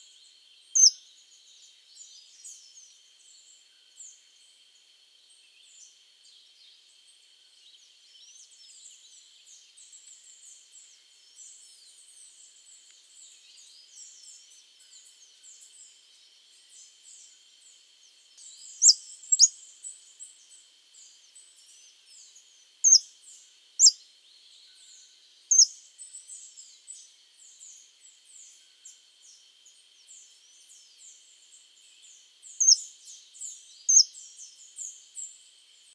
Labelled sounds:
Scale-throated Hermit (Phaethornis eurynome)
- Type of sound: song